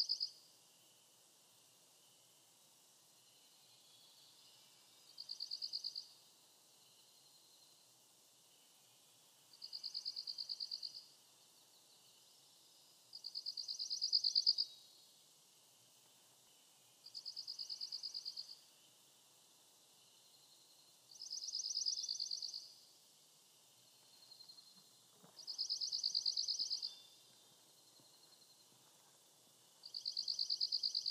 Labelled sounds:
Chipping Sparrow (Spizella passerina)
- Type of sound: song